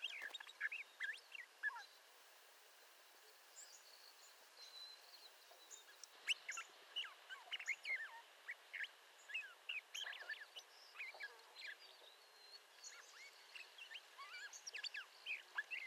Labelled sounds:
Curve-billed Thrasher (Toxostoma curvirostre)
- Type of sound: whisper song